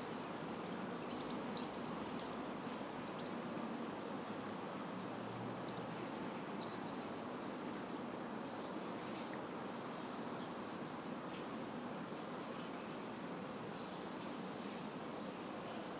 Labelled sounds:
Common Swift (Apus apus)
- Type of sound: call